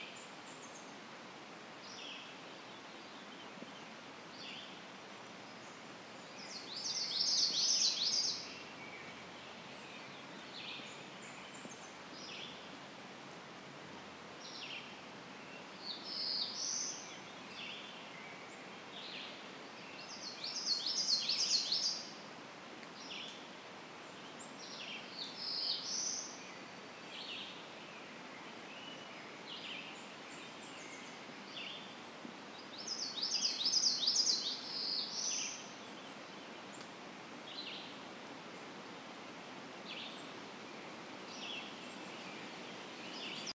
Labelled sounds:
Common Yellowthroat (Geothlypis trichas)
- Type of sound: song